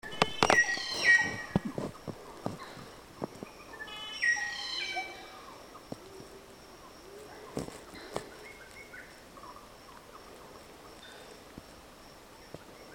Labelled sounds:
Spangled Drongo (Dicrurus bracteatus)
- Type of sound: call
- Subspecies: carbonarius
- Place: Varirata National Park, National Capital District, Papua New Guinea
- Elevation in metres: 850
- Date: 2010-07-27 07:00
- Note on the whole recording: Distinctive calls, quite different to the Australian migrants, I think this is a cryptic species from mainland NG